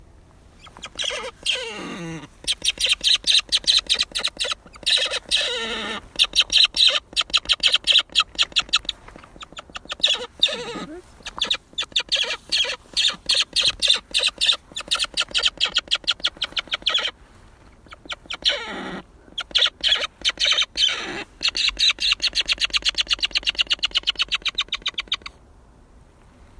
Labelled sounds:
White-chinned Petrel (Procellaria aequinoctialis)
- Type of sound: call
- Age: nestling
- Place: Sourcil Noir, France
- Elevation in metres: 60
- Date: 2020-03-21 22:00
- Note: No filters used. Juvenile near fledging that was in a burrow. It knew my presence